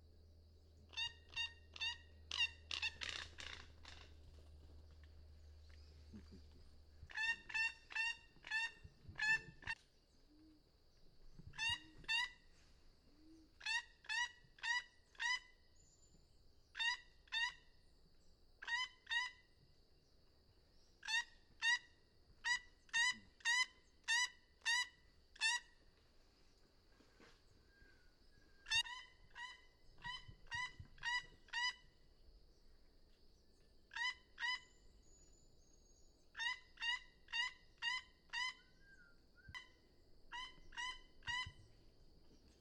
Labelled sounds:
Plate-billed Mountain Toucan (Andigena laminirostris)
- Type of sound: song